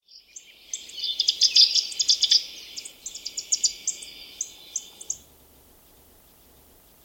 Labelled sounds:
Little Bunting (Emberiza pusilla)
- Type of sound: call
- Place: Kuusamo, Koillismaa, Northern Ostrobothnia, Finland
- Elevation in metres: 260
- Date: 2008-06-03 07:00